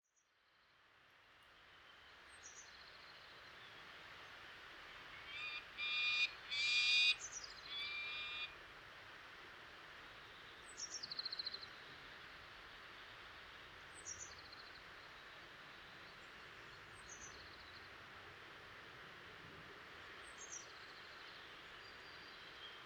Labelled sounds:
Peregrine Falcon (Falco peregrinus)
- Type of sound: call
- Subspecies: brookei
- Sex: male
- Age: adult
- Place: Segovia provincia, Spain
- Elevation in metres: 850
- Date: 2022-03-07 11:00
- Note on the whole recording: Adult perching on a riverbank wall near of nest. Habitat: riverbank of Castilla y Leon region. I don´t indicate the exact location to protect the species from possible disturbances